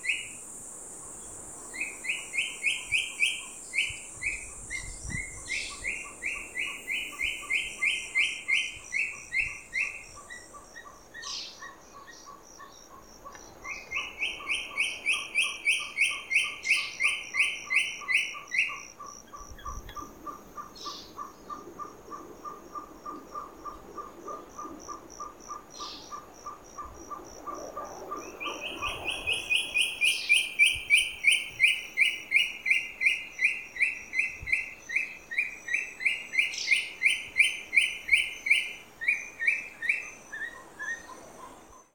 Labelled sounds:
Cocoa Woodcreeper (Xiphorhynchus susurrans)
- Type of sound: song